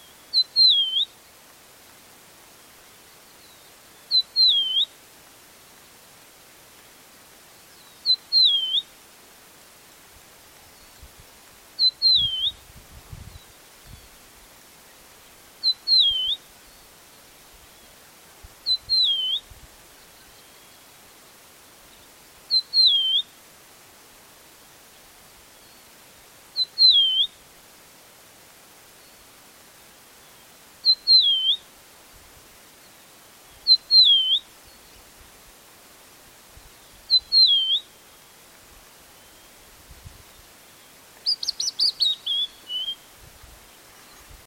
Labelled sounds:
Rufous-naped Lark (Mirafra africana)
- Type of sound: song